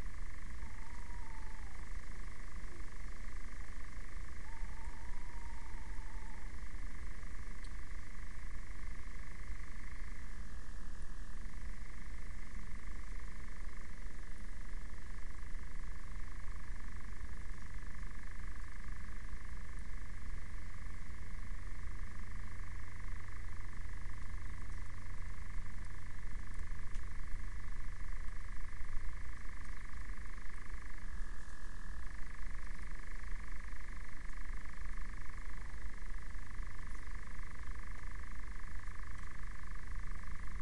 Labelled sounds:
European Nightjar (Caprimulgus europaeus)
- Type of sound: song